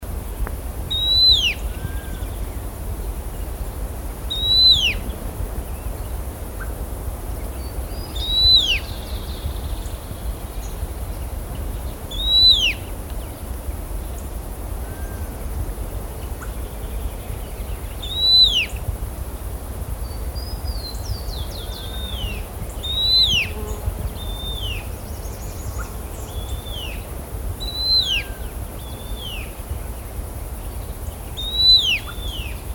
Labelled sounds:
Stripe-backed Antbird (Myrmorchilus strigilatus)
- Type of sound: call
- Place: Santiago del Estero: Destacamento Aybal, PN Copo, Argentina
- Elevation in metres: 160
- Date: 2021-11-12 09:37
- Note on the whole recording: Pair. JIAreta id